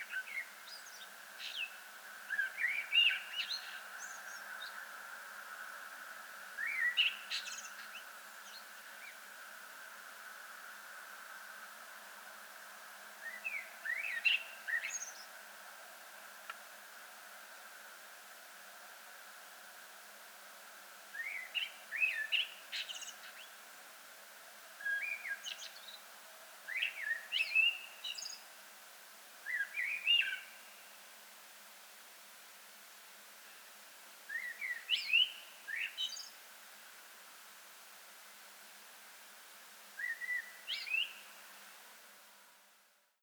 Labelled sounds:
Common Blackbird (Turdus merula)
- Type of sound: song